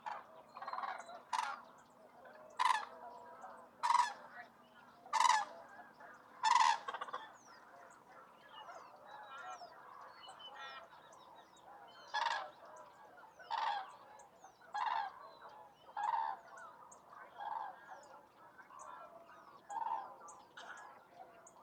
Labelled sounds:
Common Crane (Grus grus)
- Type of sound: call, flight call
- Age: adult
- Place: Wuxing Farm, Nanchang, Jiangxi, China
- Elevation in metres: 20
- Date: 2023-12-14 08:00